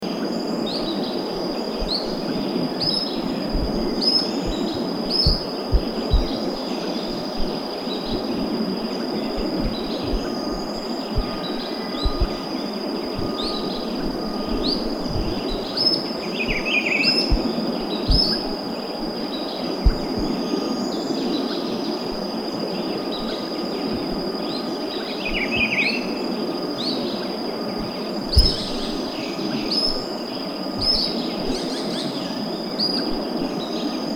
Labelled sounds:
Yellow-olive Flatbill (Tolmomyias sulphurescens)
- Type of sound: song
- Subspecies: pallescens
- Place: Três Lagoas, Mato Grosso do Sul, Brazil
- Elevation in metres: 320
- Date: 2012-11-29 06:30
- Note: FNJV 30001 - Casa da Floresta